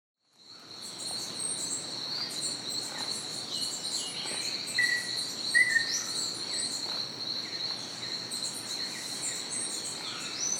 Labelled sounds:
Black-faced Antthrush (Formicarius analis)
- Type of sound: song
- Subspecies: saturatus
- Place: Asa Wright Nature Centre, Trinidad & Tobago
- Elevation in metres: 280
- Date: 2019-02-21 07:30